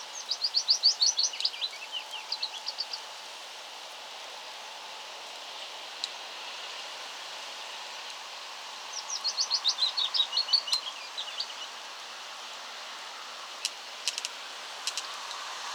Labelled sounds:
Willow Warbler (Phylloscopus trochilus)
- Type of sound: song